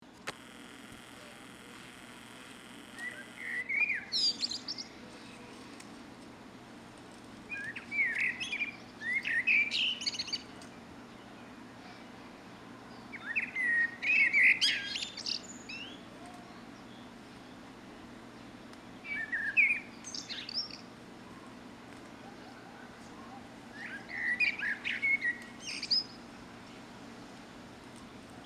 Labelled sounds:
Common Blackbird (Turdus merula)
- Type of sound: song
- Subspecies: merula
- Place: Toky, Pidvolochys'kyi district, Ternopil's'ka oblast, Ukraine
- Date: 2016-04-18 17:28